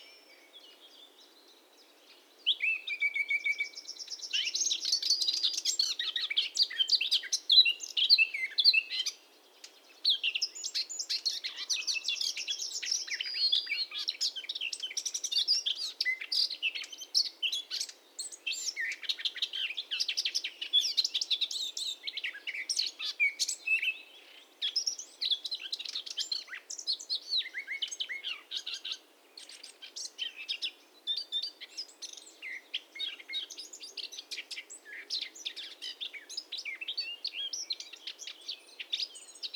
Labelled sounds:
Eurasian Blackcap (Sylvia atricapilla)
- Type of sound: song